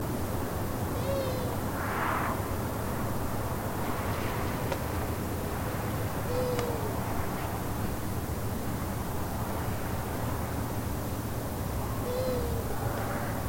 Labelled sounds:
Long-eared Owl (Asio otus)
- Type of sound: call
- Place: Driel, Overbetuwe, Gelderland, Netherlands
- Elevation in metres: 10
- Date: 2020-04-01 22:00